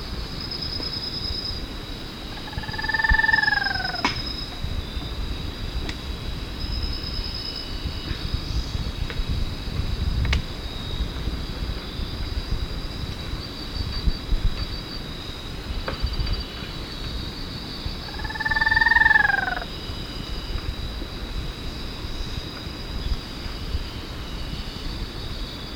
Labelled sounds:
Choco Screech Owl (Megascops centralis)
- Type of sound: song
- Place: El Oro: Reserva Buenaventura 9 km WNW Piñas, Ecuador
- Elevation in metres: 900
- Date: 1991-11-15 22:15